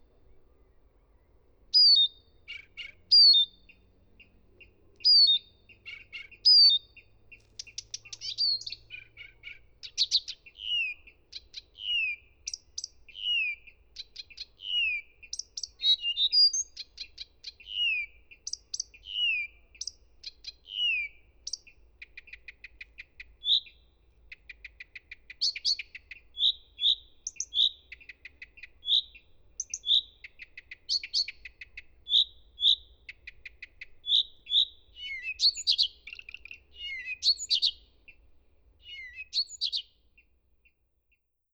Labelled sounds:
Blyth's Reed Warbler (Acrocephalus dumetorum)
- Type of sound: song